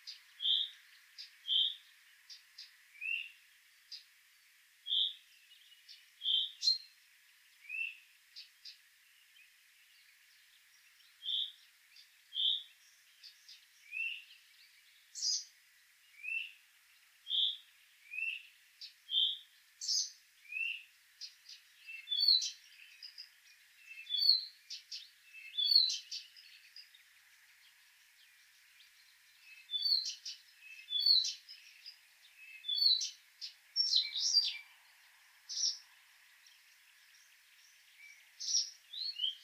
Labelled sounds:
Blyth's Reed Warbler (Acrocephalus dumetorum)
- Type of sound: song